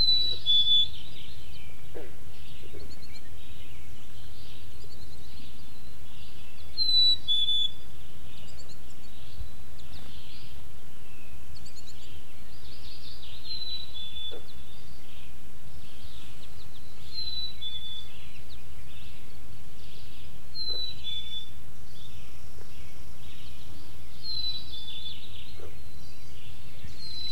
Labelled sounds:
Black-capped Chickadee (Poecile atricapillus)